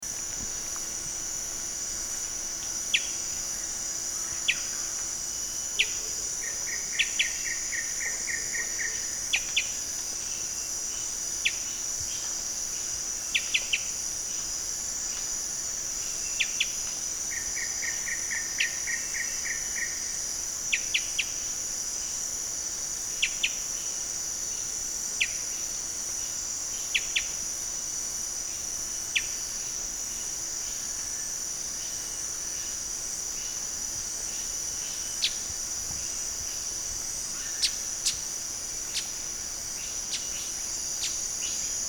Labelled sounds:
Long-billed Spiderhunter (Arachnothera robusta)
- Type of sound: call
- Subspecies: robusta
- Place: Pahang; Deerland, Malaysia
- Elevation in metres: 35
- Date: 2009-11-14 10:00